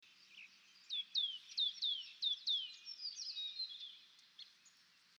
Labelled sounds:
Green-backed Tit (Parus monticolus)
- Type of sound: call
- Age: adult
- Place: Hubei Province Shen Nongjia NR, China
- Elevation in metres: 2000
- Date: 2021-05-17 06:06